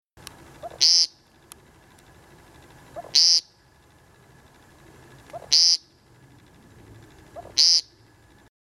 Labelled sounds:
American Woodcock (Scolopax minor)
- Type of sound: Peent call, coutship call, song
- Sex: male
- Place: Workplace, United States
- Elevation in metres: 50
- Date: 2017-04-02 19:00